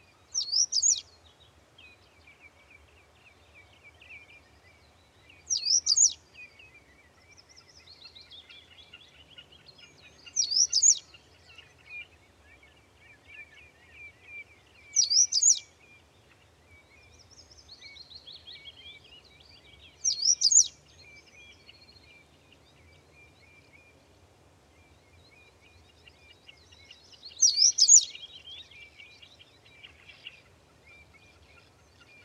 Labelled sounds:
Citrine Wagtail (Motacilla citreola)
- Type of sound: song